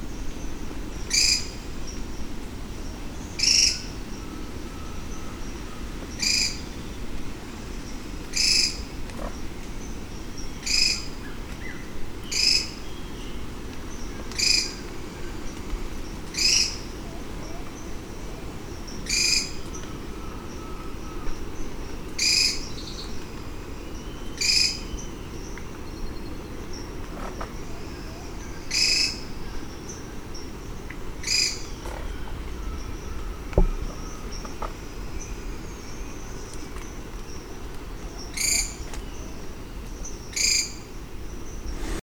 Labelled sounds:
Drab-breasted Bamboo Tyrant (Hemitriccus diops)
- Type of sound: song